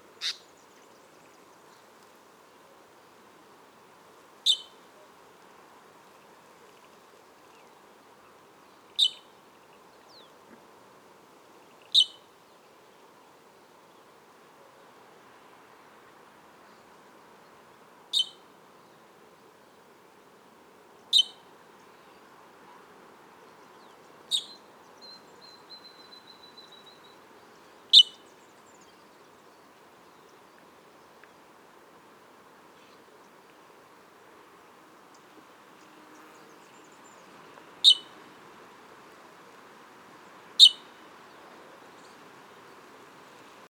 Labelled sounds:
Crescent Honeyeater (Phylidonyris pyrrhopterus)